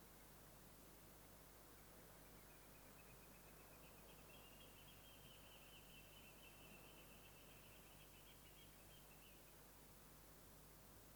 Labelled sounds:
Eurasian Oystercatcher (Haematopus ostralegus)